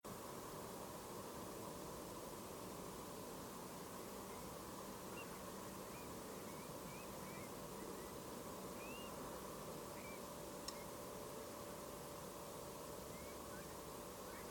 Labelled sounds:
Eurasian Whimbrel (Numenius phaeopus)
- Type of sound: flight call, nocturnal flight call
- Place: Chesterton, Cambridge, United Kingdom
- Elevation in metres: 10
- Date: 2020-04-16 02:48